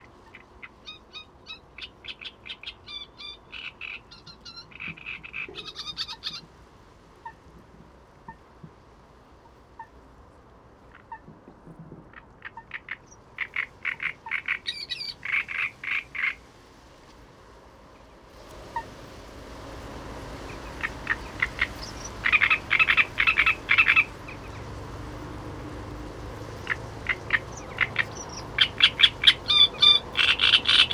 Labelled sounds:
Great Reed Warbler (Acrocephalus arundinaceus)
- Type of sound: song
- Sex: male
- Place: Hoogmade, Kaag en Braassem, Zuid-Holland, Netherlands
- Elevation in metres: 0
- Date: 2020-05-15 10:46